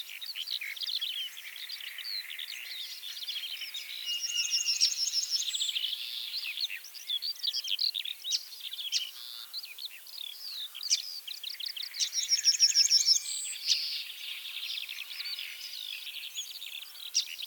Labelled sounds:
Marsh Warbler (Acrocephalus palustris)
- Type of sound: song